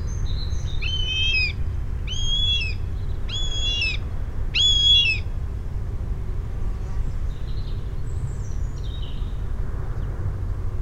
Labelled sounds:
Common Buzzard (Buteo buteo)
- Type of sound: call